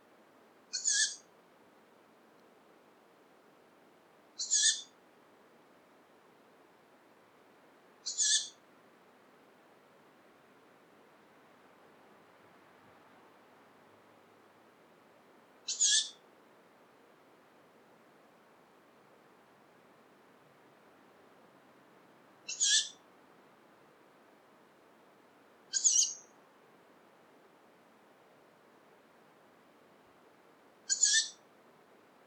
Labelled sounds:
Tawny Owl (Strix aluco)
- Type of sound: begging call